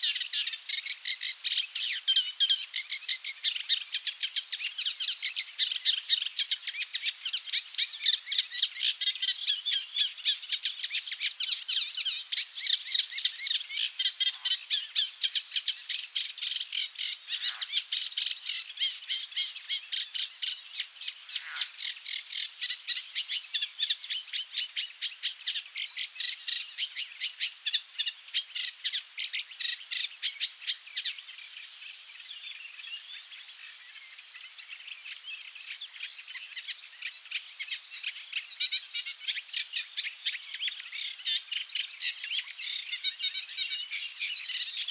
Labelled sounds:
Eurasian Reed Warbler (Acrocephalus scirpaceus)
- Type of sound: song